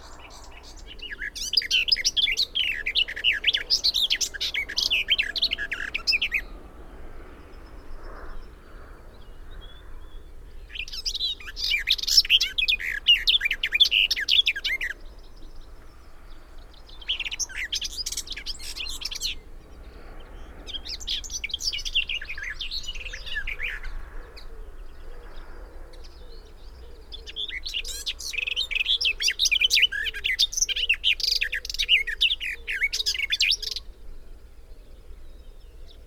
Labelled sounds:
Garden Warbler (Sylvia borin)
- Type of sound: song